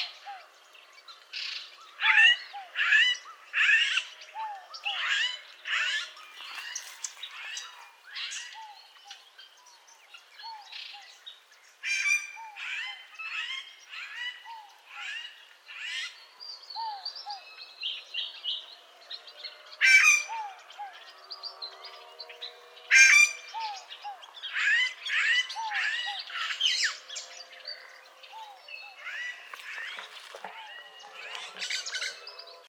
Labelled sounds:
Mexican Cacique (Cassiculus melanicterus)
- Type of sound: call